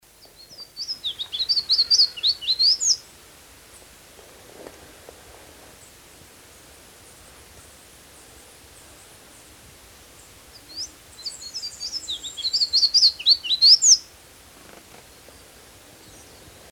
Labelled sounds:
Golden-fronted Whitestart (Myioborus ornatus)
- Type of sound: song
- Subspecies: chrysops
- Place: Antioquia: Páramo de Frontino, Colombia
- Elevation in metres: 3300
- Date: 2004-08-11 06:45
- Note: Tape ref. B 362-366